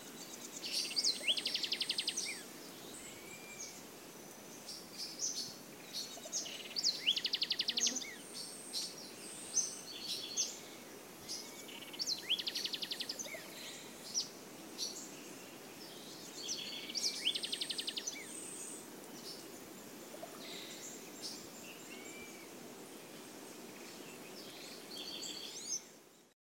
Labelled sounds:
House Wren (Troglodytes aedon)
- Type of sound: song